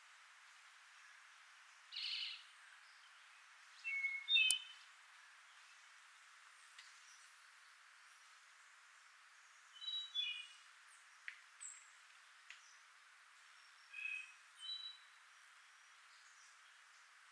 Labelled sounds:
Speckled Nightingale-Thrush (Catharus maculatus)
- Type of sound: song